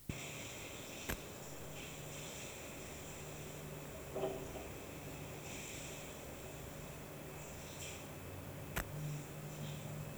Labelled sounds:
Poecilimon martinae
- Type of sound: calling song, female song
- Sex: female, male
- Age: adult
- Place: Antalya, 10 km ö Kumluca (ca. 70 km ssw Antalya) (30° 22' E, 36° 23' N), elev. 300 m, coll. K.-G. Heller, location: loc_HEL00011, Turkey
- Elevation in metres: 300
- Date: 2000-06-06
- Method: studio recording
- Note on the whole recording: original filename: POMT0014.wav, original species name: P. m. martinae, P. birandi im Hintergrund, 1 kHz Hochpass